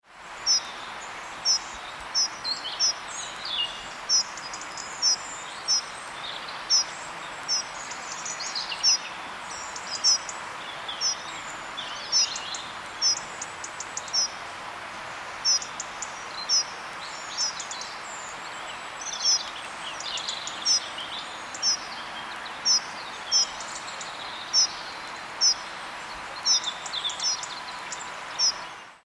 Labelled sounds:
Dunnock (Prunella modularis)
- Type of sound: call
- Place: Sisalde, Ames, A Coruña, Galicia, Spain
- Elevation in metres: 30
- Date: 2021-12-11 11:00